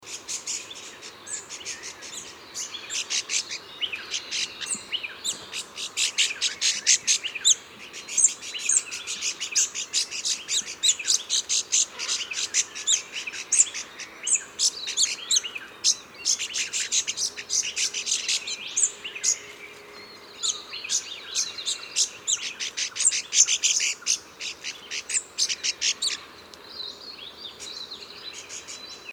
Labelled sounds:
Tasmanian Thornbill (Acanthiza ewingii)
- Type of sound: call
- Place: Forth, Devonport City Council, Tasmania, Australia
- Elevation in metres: 50
- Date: 2019-10-22 08:30